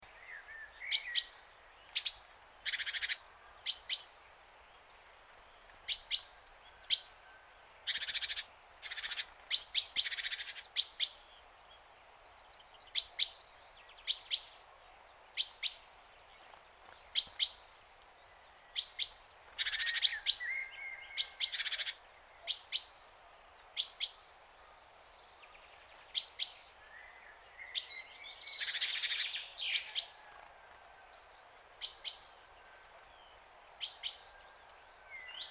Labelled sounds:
Great Tit (Parus major)
- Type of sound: call
- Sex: female, male
- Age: juvenile
- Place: Kozłowo, Nidzica County, Warmińsko-mazurskie, Poland
- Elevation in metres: 180
- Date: 2014-06-26 07:30